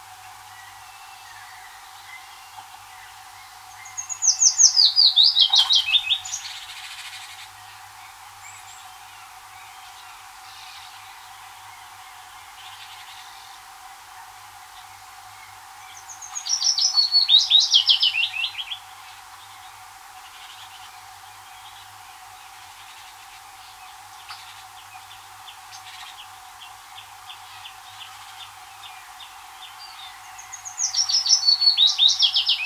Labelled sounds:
Willow Warbler (Phylloscopus trochilus)
- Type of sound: song